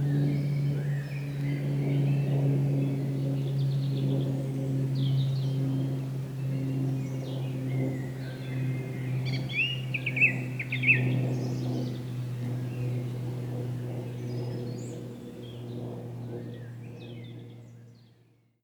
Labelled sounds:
Song Thrush (Turdus philomelos)
- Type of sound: song